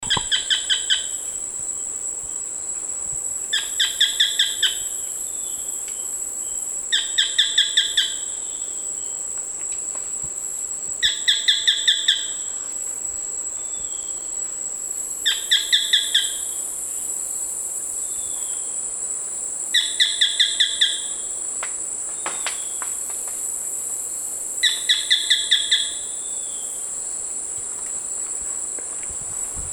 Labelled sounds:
Western Woodhaunter (Automolus virgatus)
- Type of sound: call
- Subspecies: assimilis
- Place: Playa de Oro, Esmeraldas Province, Ecuador
- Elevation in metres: 160
- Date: 2017-12-13 12:00